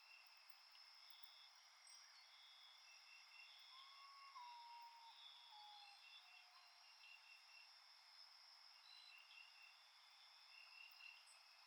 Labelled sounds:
Common Potoo (Nyctibius griseus)
- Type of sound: song